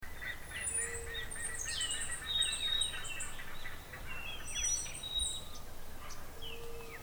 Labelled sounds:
White-striped Warbler (Myiothlypis leucophrys)
- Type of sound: song
- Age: juvenile
- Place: Selvíria, Mato Grosso do Sul, Brazil
- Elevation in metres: 360
- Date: 2012-07-02 07:00
- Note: FNJV 29395 - Casa da Floresta